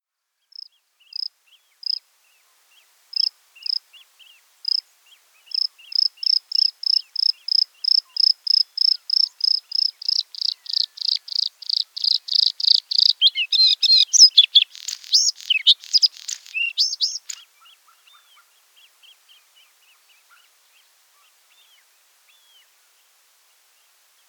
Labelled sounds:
Bluethroat (Luscinia svecica)
- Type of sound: song
- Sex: male
- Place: Træna, Nordland, Norway
- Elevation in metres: 0
- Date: 2015-05-25 07:30